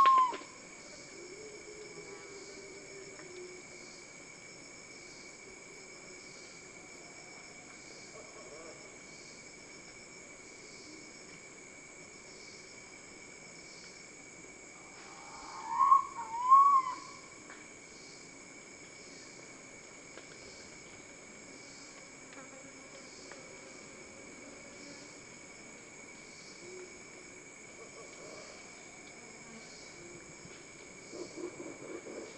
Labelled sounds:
North Moluccan Pitta (Erythropitta rufiventris)
- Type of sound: song